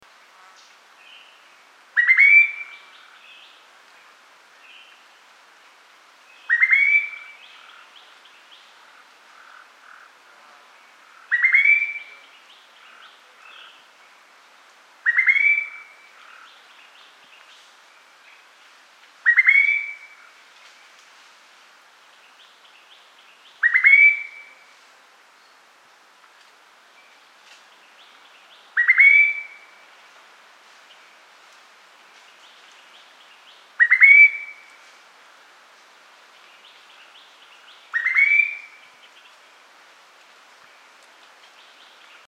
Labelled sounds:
Fülleborn's Boubou (Laniarius fuelleborni)
- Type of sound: song
- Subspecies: fuelleborni
- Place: Uswun Unga Scarp Fores Nat Forest Reserve, above Uluti, Udzungwa Mts., Tanzania
- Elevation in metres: 1600
- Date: 2017-10-03 15:10